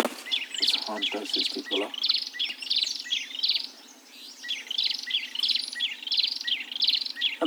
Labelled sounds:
Hunter's Cisticola (Cisticola hunteri)
- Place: Mti Mmoja, Ngorongoro, Arusha Region, Tanzania
- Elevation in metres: 1700
- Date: 2023-04-27 09:30